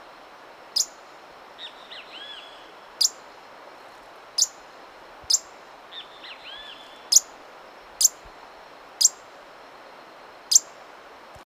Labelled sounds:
Yellow-lored Tody-Flycatcher (Todirostrum poliocephalum)
- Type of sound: call